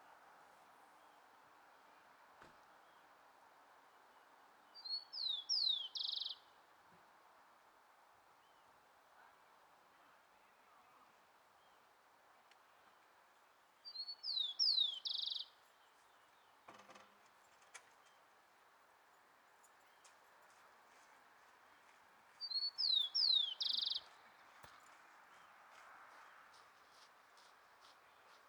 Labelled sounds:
Rufous-collared Sparrow (Zonotrichia capensis)